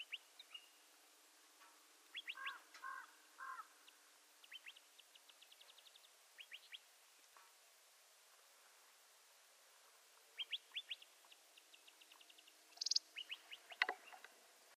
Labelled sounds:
Curve-billed Thrasher (Toxostoma curvirostre)
- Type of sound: call